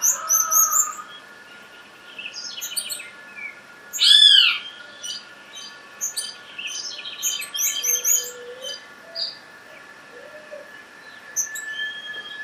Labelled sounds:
Crowned Slaty Flycatcher (Griseotyrannus aurantioatrocristatus)
- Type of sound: song